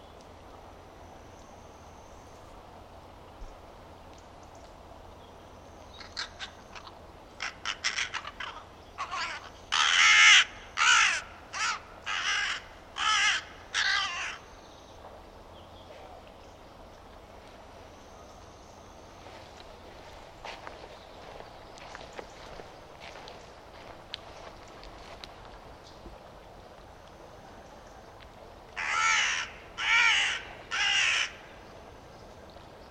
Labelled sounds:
Carrion Crow (Corvus corone)
- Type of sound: call